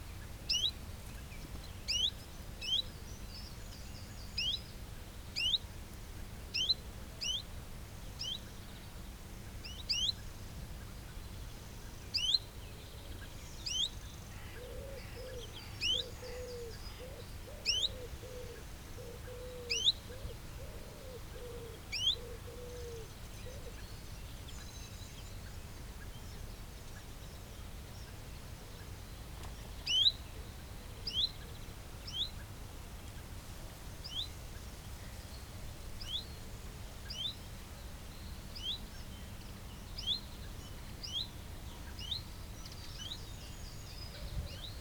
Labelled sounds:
Common Chiffchaff (Phylloscopus collybita)
- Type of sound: call